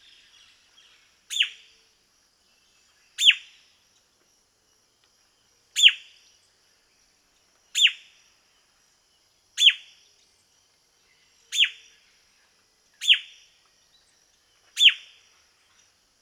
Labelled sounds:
Sumichrast's Wren (Hylorchilus sumichrasti)
- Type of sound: call